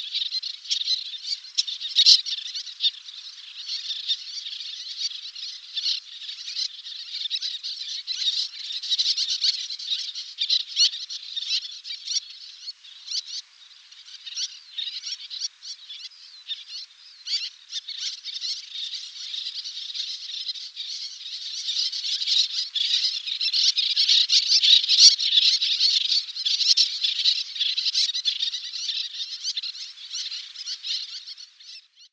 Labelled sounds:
Little Tern (Sternula albifrons)
- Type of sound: song